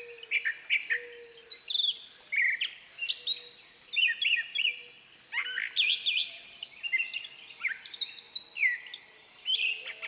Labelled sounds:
Brown Thrasher (Toxostoma rufum)
- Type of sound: song